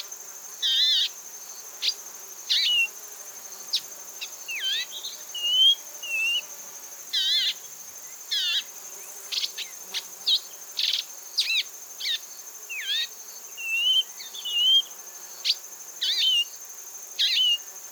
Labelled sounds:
White-bellied Seedeater (Sporophila leucoptera)